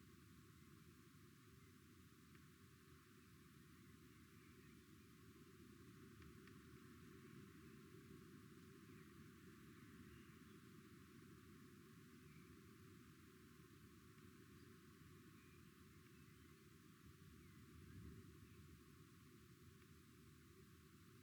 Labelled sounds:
Common Blackbird (Turdus merula)
- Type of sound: dawn song